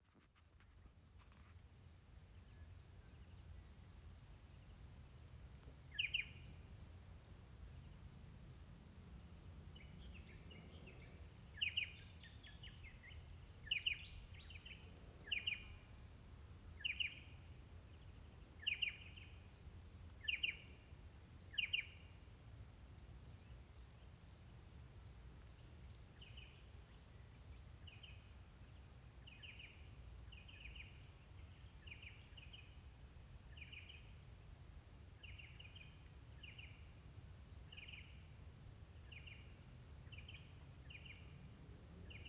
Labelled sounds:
Striated Pardalote (Pardalotus striatus)
- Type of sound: call, song
- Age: adult
- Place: Yattalunga, City of Playford, South Australia, Australia
- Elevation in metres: 280
- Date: 2023-02-05 10:30
- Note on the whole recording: Post edit: High pass filter 250Hrtz 12db Normalization -3db Birds singing from the cover of the upper canopy . Difficult to observe but highly vocal throughout the park. Slight background disturbance from an airliner passing